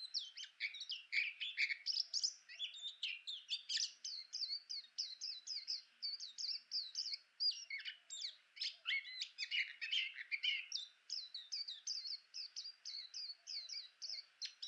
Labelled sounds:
Swinhoe's White-eye (Zosterops simplex)